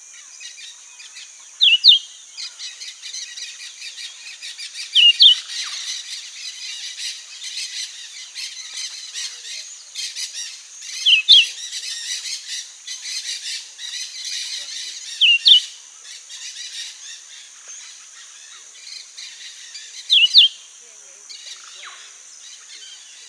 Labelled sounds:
Chivi Vireo (Vireo chivi)
- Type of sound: song